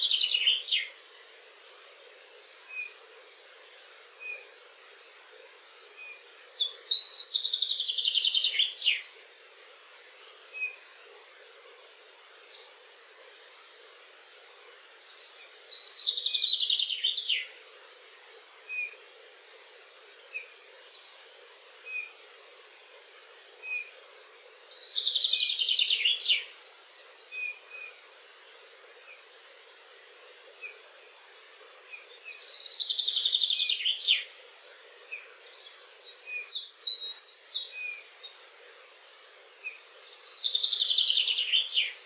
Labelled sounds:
Common Chaffinch (Fringilla coelebs)